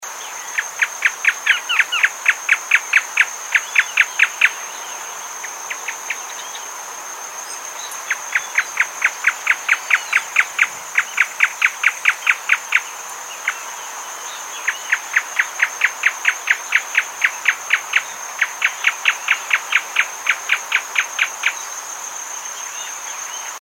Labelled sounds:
Serra Antwren (Formicivora serrana)
- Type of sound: song
- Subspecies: littoralis
- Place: Cabo Frio, RJ, Brazil
- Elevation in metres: 5
- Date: 2005-04-20 06:15